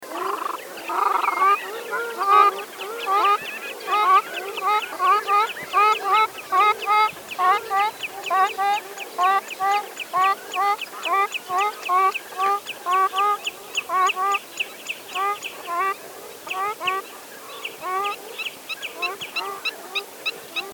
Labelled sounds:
Ruddy Shelduck (Tadorna ferruginea)
- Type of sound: call
- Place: Baatsagaan Lake, Bayankhongor, Mongolia
- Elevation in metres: 1400
- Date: 2017-05-29 09:20